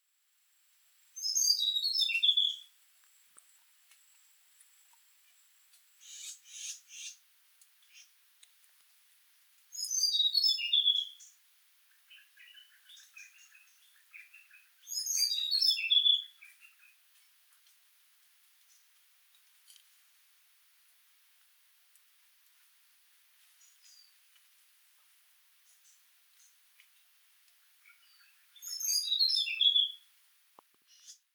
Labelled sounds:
Hill Blue Flycatcher (Cyornis whitei)
- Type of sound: call
- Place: Laos Ban Khounkeo, Phou Hin Poun NPA, Khammouane, Laos
- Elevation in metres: 220
- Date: 2020-11-21 08:00